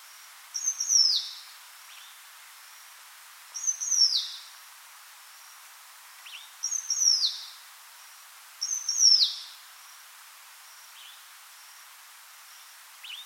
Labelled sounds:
Mountain Wagtail (Motacilla clara)
- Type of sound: call